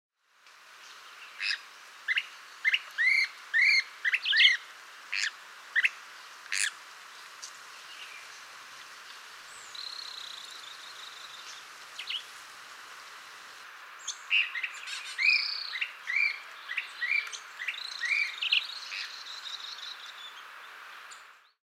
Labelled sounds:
Brown-crested Flycatcher (Myiarchus tyrannulus)
- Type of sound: song
- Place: Calilegua NP, Jujuy, Argentina
- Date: 2013-10-21 08:00